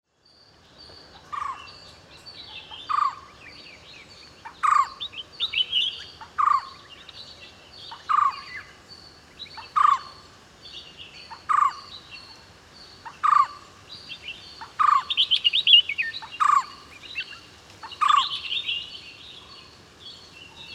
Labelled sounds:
White-cheeked Barbet (Psilopogon viridis)
- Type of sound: song
- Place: National Centre for Biological Sciences (NCBS), GKVK Campus, Karnataka, India
- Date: 2019-04-01 6:12